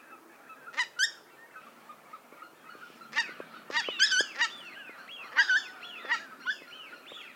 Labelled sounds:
Greater White-fronted Goose (Anser albifrons)
- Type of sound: flight call
- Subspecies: albifrons
- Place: Natuurontwikkelingsgebied Willeskop, Benschop, Montfoort, Utrecht, Netherlands
- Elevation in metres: 0
- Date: 2019-11-05 10:30
- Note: Two birds flying over